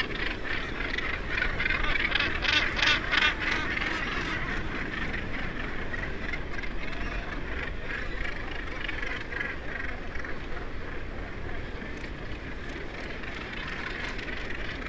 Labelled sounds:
Northern Gannet (Morus bassanus)